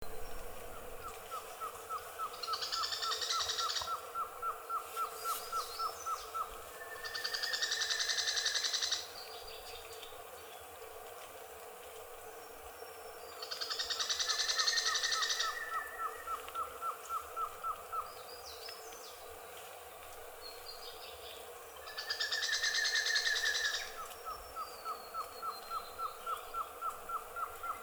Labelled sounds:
Buff-browed Foliage-gleaner (Syndactyla rufosuperciliata)
- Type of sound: song
- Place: Monte Alegre, Telêmaco Borba, Paraná, Brazil
- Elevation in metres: 850
- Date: 2013-07-16 07:00